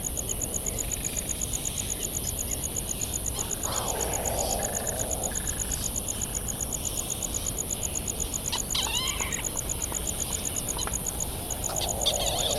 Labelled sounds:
Bonin Petrel (Pterodroma hypoleuca)